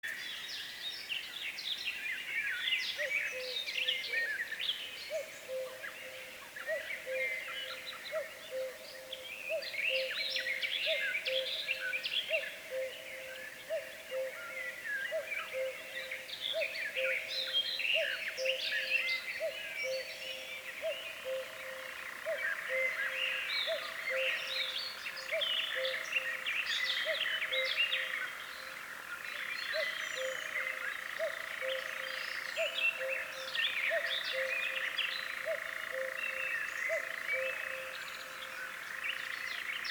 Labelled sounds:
Common Cuckoo (Cuculus canorus)
- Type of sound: song
- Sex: male
- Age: adult
- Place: Malyi Ermuchash, Kilemarskiy Rayon, Mari El Republic, Russian Federation
- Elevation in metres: 90
- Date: 2023-06-25 03:30